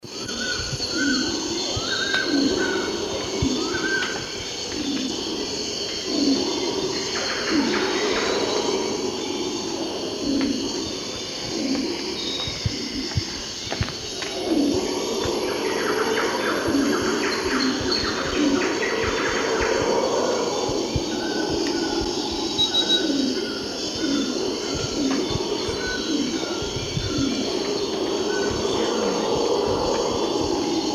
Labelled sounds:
Collared Puffbird (Bucco capensis)
- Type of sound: song
- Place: Sucumbíos: 'Sacha Lodge', n bank Río Napo, Ecuador
- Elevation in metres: 230
- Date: 2003-04-08 06:30